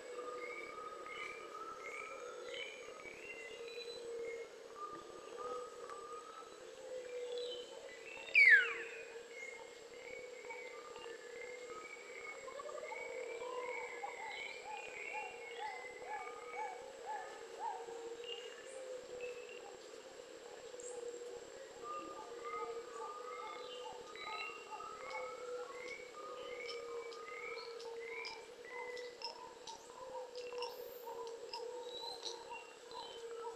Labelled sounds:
Black-tailed Trogon (Trogon melanurus)
- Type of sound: song